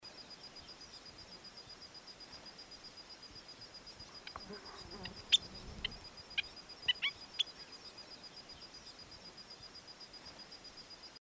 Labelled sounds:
Warbling Doradito (Pseudocolopteryx flaviventris)
- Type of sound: song
- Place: Puente Barral (Arroyo Saladillo), Saladillo, provincia Buenos Aires, Argentina
- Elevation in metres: 45
- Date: 2010-01-31